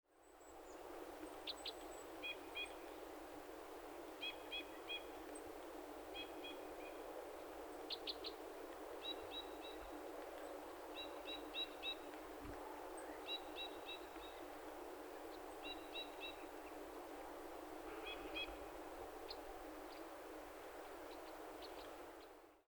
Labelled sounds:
Two-barred Crossbill (Loxia leucoptera)
- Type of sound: flight call
- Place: Gmina Lipowiec Kościelny, mławski, mazowieckie, Poland
- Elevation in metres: 160
- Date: 2014-02-10 13:30